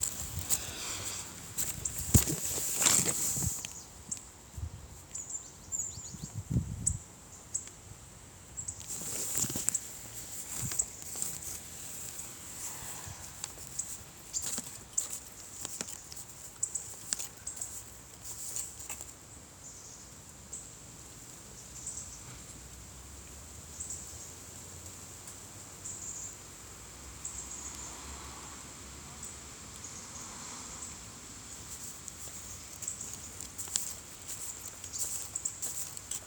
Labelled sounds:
Hawfinch (Coccothraustes coccothraustes)
- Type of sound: call
- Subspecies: coccothraustes
- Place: Gmina Kęty (near Kęty), Powiat oświęcimski, Małopolskie, Poland
- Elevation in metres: 280
- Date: 2023-11-20 9:20